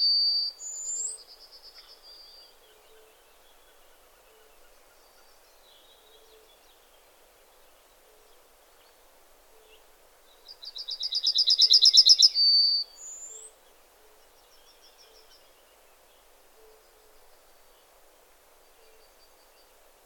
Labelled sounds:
Yellowhammer (Emberiza citrinella)
- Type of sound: song